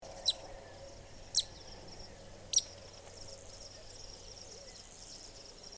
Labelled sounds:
Pied Kingfisher (Ceryle rudis)
- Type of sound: call
- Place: Speke Bay Lodge, Tanzania
- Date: 2007-04-09